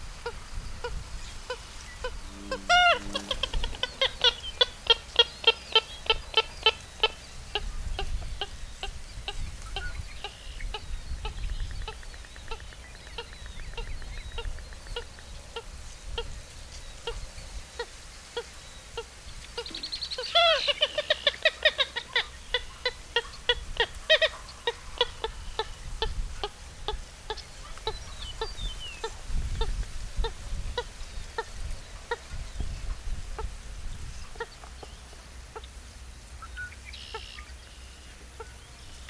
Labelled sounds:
Purple Gallinule (Porphyrio martinica)
- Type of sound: call